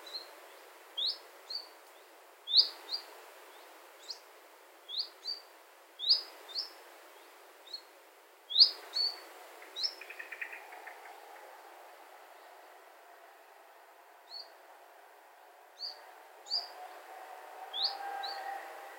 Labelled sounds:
Common Chiffchaff (Phylloscopus collybita)
- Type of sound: call